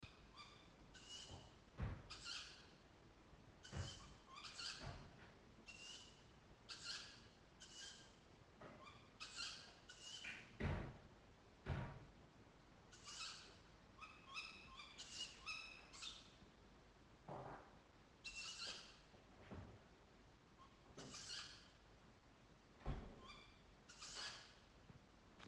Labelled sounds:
Tawny Owl (Strix aluco)
- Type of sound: alarm call, call
- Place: Salzburg, Salzburg, Salzburg, Austria
- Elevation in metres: 440
- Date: 2019-07-19 00:45
- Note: Heard at night in Salzburg, Austria. I recorded it from the terrace of the house : I recorded it with my iPhone8 as a vocal note, and you can hear someone closing cupboards in the kitchen and leaving a glass on the table. Outside: small forest in the middle of houses and residencies, with a little river flowing. It seemed to me that there are two birds here